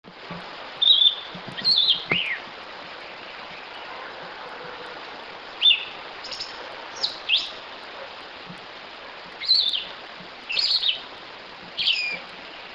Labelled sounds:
Yellow-legged Thrush (Turdus flavipes)
- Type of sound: song
- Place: Bairro do Jaceguava, São Paulo, SP, Brazil
- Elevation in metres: 760
- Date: 2008-08-15 07:00
- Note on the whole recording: in response of playback